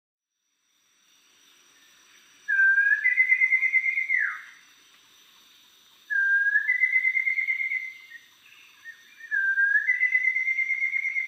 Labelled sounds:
Large Wren-Babbler (Turdinus macrodactylus)
- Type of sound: song
- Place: Jenut Muda trail. Taman Negara, Pahang, Malaysia
- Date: 2014-05-30 10:30